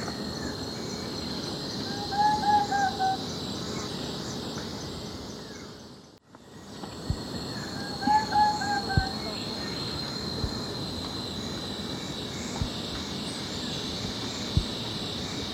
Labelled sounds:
Thrush-like Antpitta (Myrmothera campanisona)
- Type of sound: song